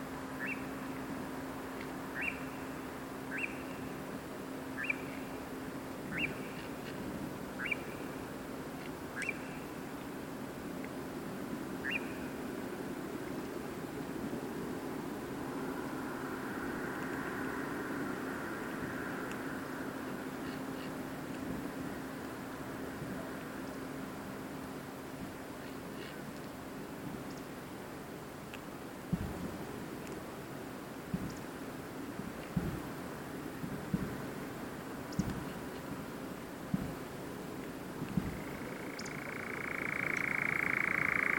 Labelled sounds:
European Nightjar (Caprimulgus europaeus)
- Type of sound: call, flight call, song
- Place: Gmina Olkusz (near Żurada), olkuski, małopolskie, Poland
- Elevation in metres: 50
- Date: 2015-06-27 21:00